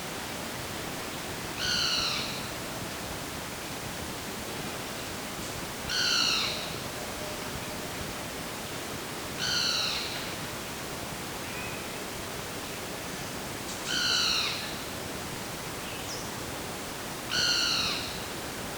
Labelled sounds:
Great Barbet (Psilopogon virens)
- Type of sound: call
- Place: Chiang Mai, Mueang Chiang Mai District, Chiang Mai, Thailand
- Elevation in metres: 1200
- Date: 1983-01-31 16:00